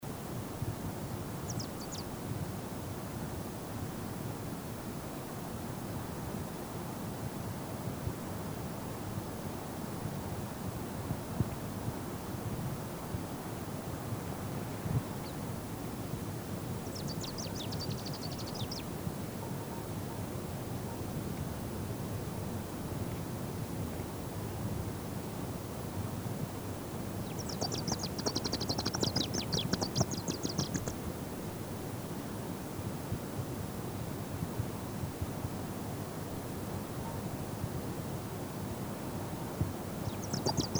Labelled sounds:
Bright-rumped Yellow Finch (Sicalis uropigyalis)
- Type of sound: song
- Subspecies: uropigyalis
- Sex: male
- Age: adult
- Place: Ayacucho: Cerro Pumaranra, Peru
- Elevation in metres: 4200
- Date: 1987-03-14
- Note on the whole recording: Ref. tape 2B 292-327